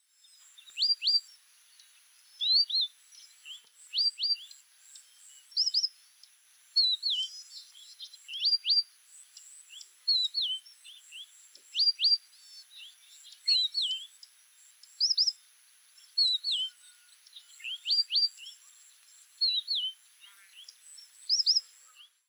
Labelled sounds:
Red Avadavat (Amandava amandava)
- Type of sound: song
- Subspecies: punicea
- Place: Nong Khamsen wetland, Vientiane Prefecture, Laos
- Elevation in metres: 170
- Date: 2020-04-30 07:30
- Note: Singing from top of dry grass or reed, female nearby